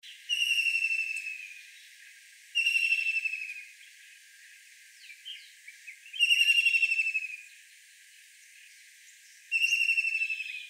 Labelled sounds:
White-throated Kingfisher (Halcyon smyrnensis)
- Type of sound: call, song
- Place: Aldona, North Goa, Goa, India
- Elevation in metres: 0
- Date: 2012-05-03 08:49